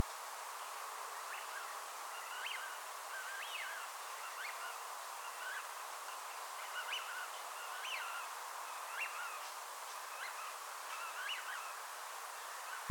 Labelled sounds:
Eurasian Wigeon (Mareca penelope)
- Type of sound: flight call
- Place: Maarn, Utrechtse Heuvelrug, Utrecht, Netherlands
- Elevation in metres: 10
- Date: 2019-01-10 04:00